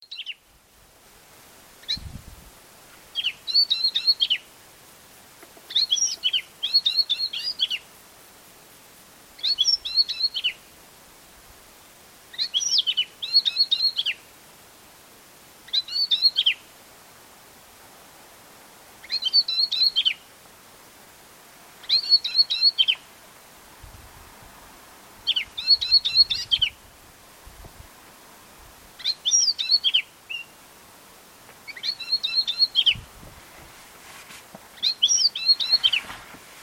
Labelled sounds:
White-browed Scrub Robin (Cercotrichas leucophrys)
- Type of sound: song
- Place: Graaff-Reinet, Western District, Eastern Cape, South Africa
- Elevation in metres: 1200
- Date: 2019-10-17 10:00